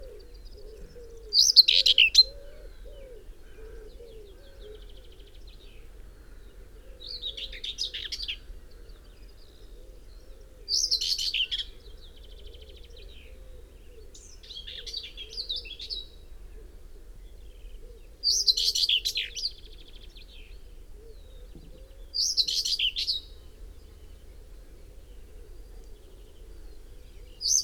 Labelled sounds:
Common Whitethroat (Curruca communis)
- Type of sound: song
- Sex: male
- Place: Ryedale District (near Helperthorpe), North Yorkshire, England, United Kingdom
- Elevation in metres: 80
- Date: 2012-06-30